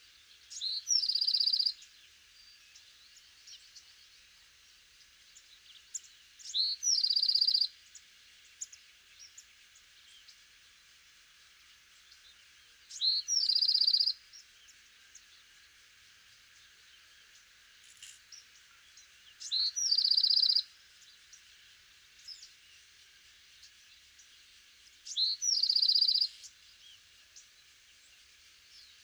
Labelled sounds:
Bewick's Wren (Thryomanes bewickii)
- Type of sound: song